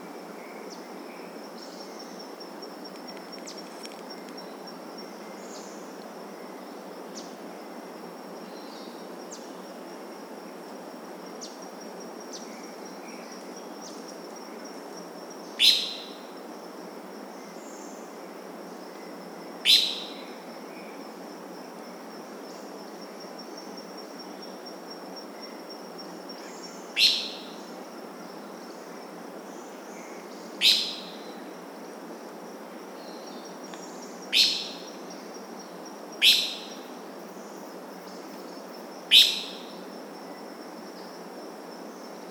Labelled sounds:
Pale-browed Treehunter (Cichlocolaptes leucophrus)
- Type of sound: call